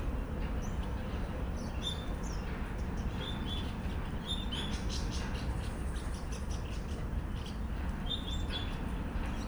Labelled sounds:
White-shouldered Starling (Sturnia sinensis)
- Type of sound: call
- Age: adult
- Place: Xiamen, Fujian, China
- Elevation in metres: 0
- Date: 2023-04-25 16:58